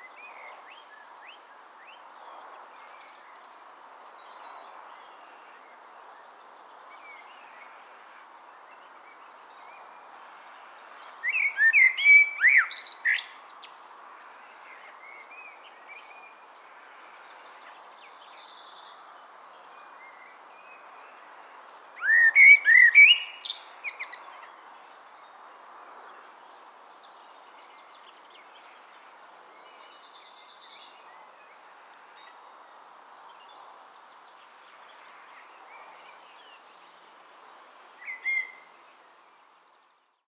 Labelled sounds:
Common Blackbird (Turdus merula)
- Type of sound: song